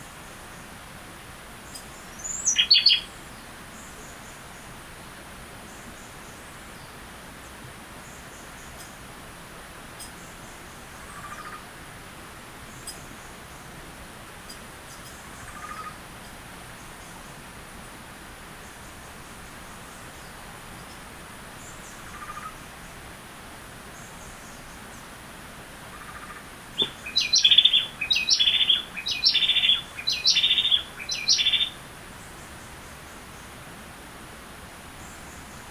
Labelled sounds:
Bay Wren (Cantorchilus nigricapillus)